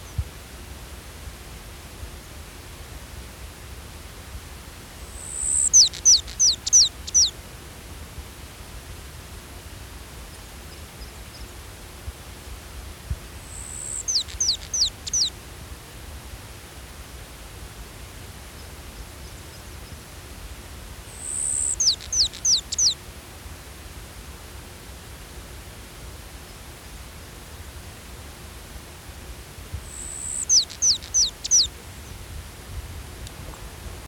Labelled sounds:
Ash-breasted Sierra Finch (Geospizopsis plebejus)
- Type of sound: song